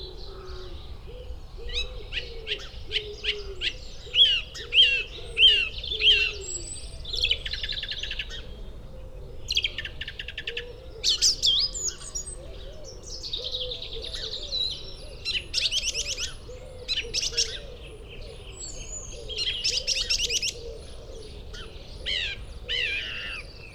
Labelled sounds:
Song Thrush (Turdus philomelos)
- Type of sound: song